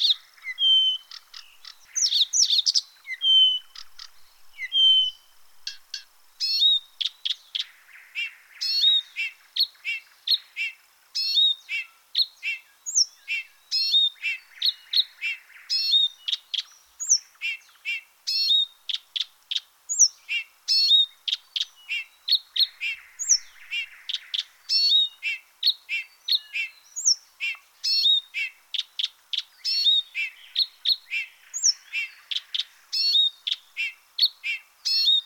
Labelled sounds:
Blyth's Reed Warbler (Acrocephalus dumetorum)